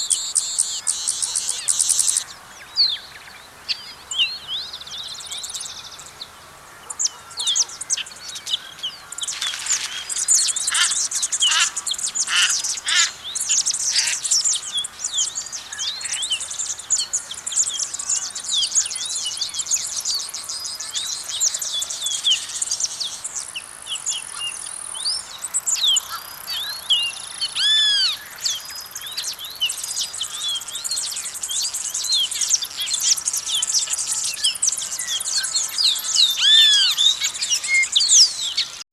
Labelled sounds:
Grassland Yellow Finch (Sicalis luteola)
- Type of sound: song